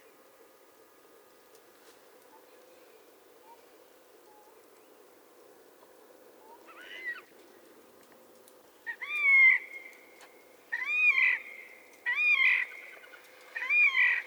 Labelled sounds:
Horned Grebe (Podiceps auritus)